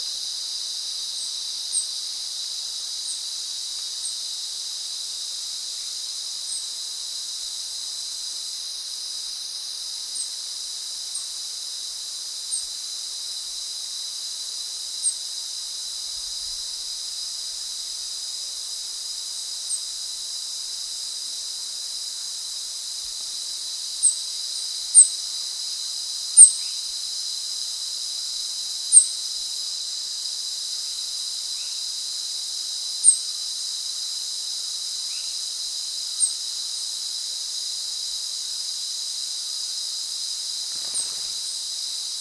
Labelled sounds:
Sri Lanka Thrush (Zoothera imbricata)
- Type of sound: call
- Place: Sinharaja Research Center, Sabaragamuwa Province, Sri Lanka
- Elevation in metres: 480
- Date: 2016-12-03 13:30